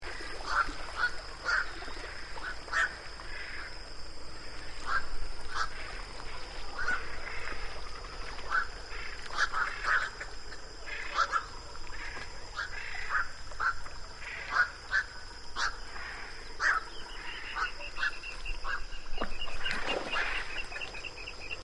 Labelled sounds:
Black-crowned Night Heron (Nycticorax nycticorax)
- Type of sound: call
- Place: Pantanal Wildlife Center, MT, Brazil
- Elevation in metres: 110
- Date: 2011-09-03 17:55
- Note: Kwok calls from same birds as in XC128632. Habitat is gallery forest amid tropical deciduous woodland